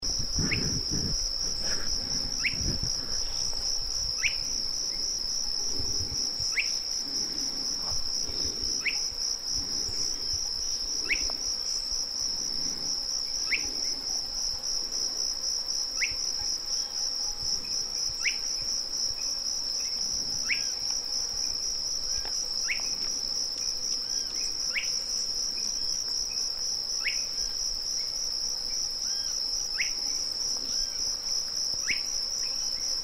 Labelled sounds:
Brown-crested Flycatcher (Myiarchus tyrannulus)
- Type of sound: call
- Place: Ursulo Galvan, Nayarit, Mexico
- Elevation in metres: 20
- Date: 2013-12-25 08:47
- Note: Along river wash. same indivudial than XC170374 Recording made with recorder marantz PMD661 and Sennheizer unidrectional ME67 microphone